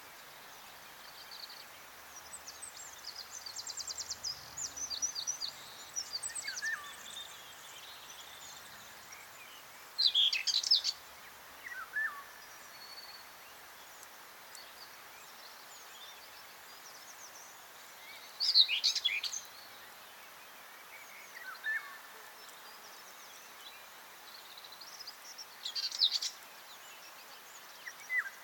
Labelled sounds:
Common Whitethroat (Curruca communis)
- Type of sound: song